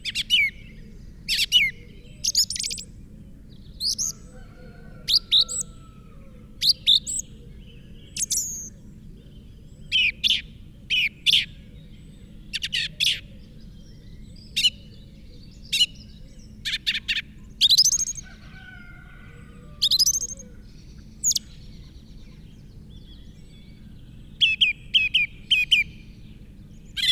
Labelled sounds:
Song Thrush (Turdus philomelos)
- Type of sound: song
- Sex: male
- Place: Ryedale District (near Helperthorpe), North Yorkshire, England, United Kingdom
- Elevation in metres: 80
- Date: 2012-03-04 06:11
- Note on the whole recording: Song thrush soundscape ... not filtered ... parabolic ... background noise ... possibly a central heating system